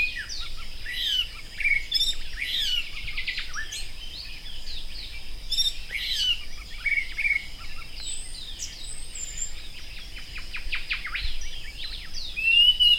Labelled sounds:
Orange-sided Thrush (Geokichla peronii)
- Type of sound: song